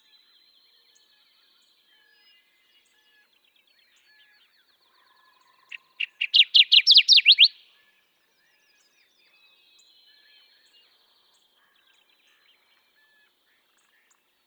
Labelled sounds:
Kirtland's Warbler (Setophaga kirtlandii)
- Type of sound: song